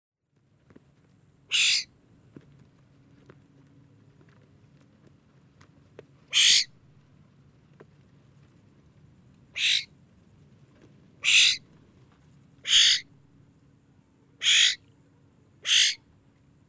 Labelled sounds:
Florida Scrub Jay (Aphelocoma coerulescens)
- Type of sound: call
- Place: Scrub Ridge Trail, Merritt Island NWR, Brevard County, Florida, United States
- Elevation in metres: 0
- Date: 2013-07-16 09:51
- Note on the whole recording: one bird at my feet and tapping on my shoe hoping for food